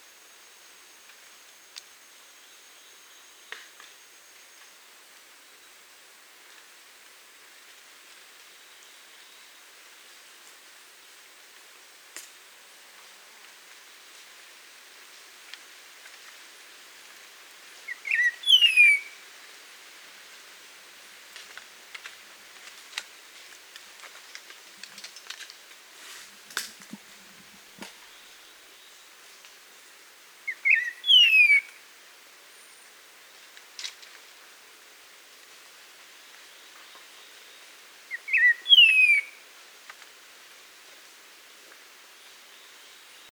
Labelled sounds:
Slate-colored Grosbeak (Saltator grossus)
- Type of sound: song